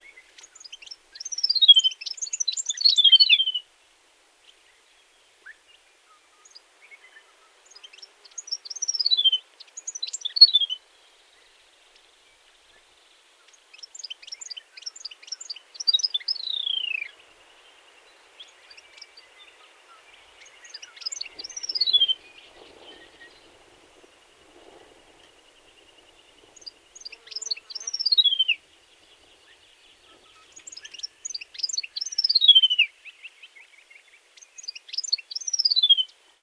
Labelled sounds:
Yellow-rumped Thornbill (Acanthiza chrysorrhoa)
- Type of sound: song
- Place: Bowra Station, near Cunnamulla, Queensland, Australia
- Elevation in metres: 200
- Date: 2016-09-05 17:00